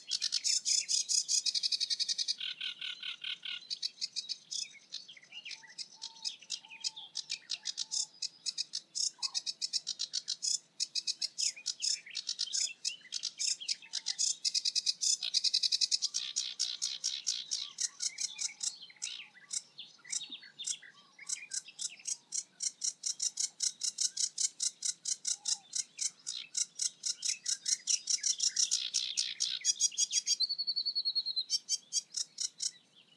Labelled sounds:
Sedge Warbler (Acrocephalus schoenobaenus)
- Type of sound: song